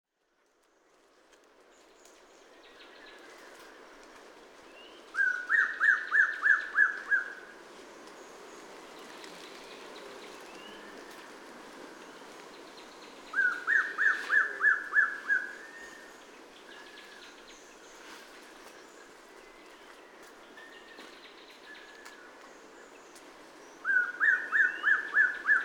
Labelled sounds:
Coquerel's Coua (Coua coquereli)
- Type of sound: song
- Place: Zombitse NP, Toliara Prov., Madagascar
- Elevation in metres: 800
- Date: 2015-11-04 07:33